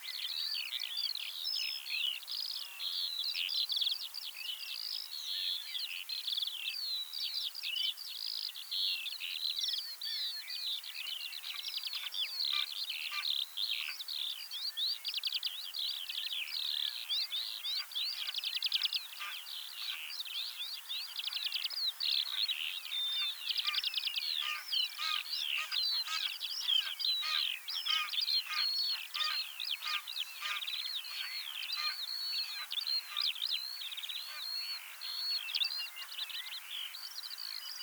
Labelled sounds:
Eurasian Skylark (Alauda arvensis)
- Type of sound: song